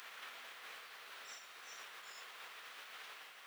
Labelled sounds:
Common Blackbird (Turdus merula)
- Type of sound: nocturnal flight call
- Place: Plaça Vila VNG - Catalunya, Spain
- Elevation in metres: 20
- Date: 2023-11-16 23:50